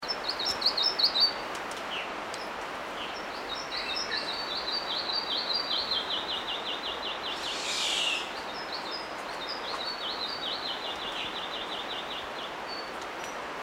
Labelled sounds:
Large Scrubwren (Sericornis nouhuysi)
- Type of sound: song
- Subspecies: stresemanni
- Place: "Ambua Lodge" area, Southern Highlands Province, Papua New Guinea
- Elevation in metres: 2080
- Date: 1996-08-11
- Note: Reference: NG4: 34:40-34:59